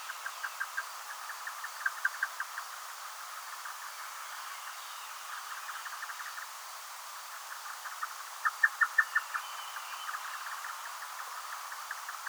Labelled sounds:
Grey Nightjar (Caprimulgus jotaka)
- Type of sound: song